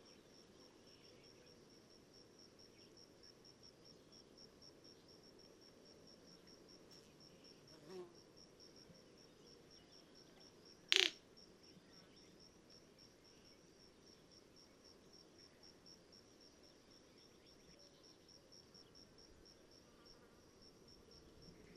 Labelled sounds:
Greater Roadrunner (Geococcyx californianus)
- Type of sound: bill rattle